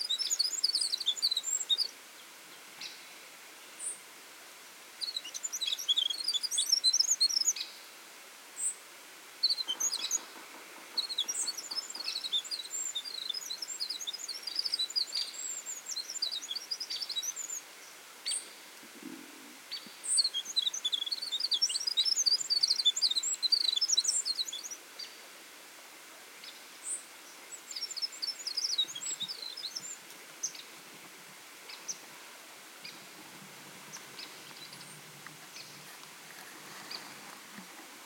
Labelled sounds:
Winter Wren (Troglodytes hiemalis)
- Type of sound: song